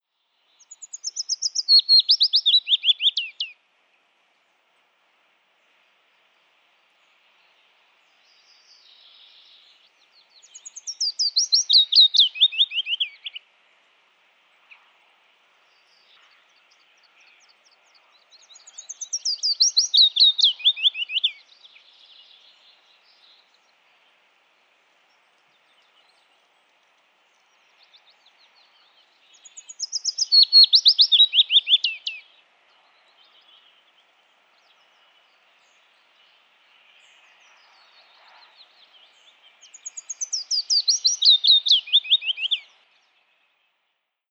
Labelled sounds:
Willow Warbler (Phylloscopus trochilus)
- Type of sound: song
- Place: Ekmans, Umeå, Västerbottens län, Sweden
- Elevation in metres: 10
- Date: 2022-05-18 07:30